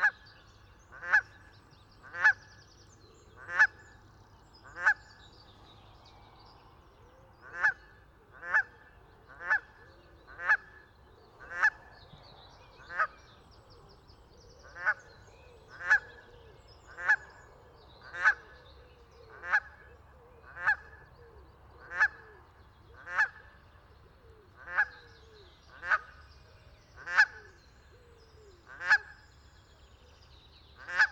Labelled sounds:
Canada Goose (Branta canadensis)
- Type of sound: call